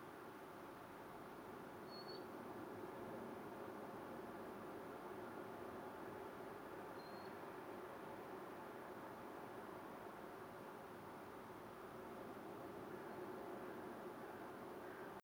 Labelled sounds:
Common Sandpiper (Actitis hypoleucos)
- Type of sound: nocturnal flight call
- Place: Tredrez, France
- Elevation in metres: 10
- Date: 2020-04-09 05:30